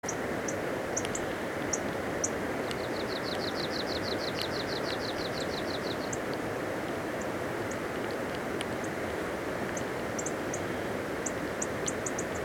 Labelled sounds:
Arctic Warbler (Phylloscopus borealis)
- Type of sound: song
- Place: Momskiy Natsional'nyy Ulus, Sakha Republic, Russian Federation
- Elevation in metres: 1200
- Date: 2021-06-26 08:00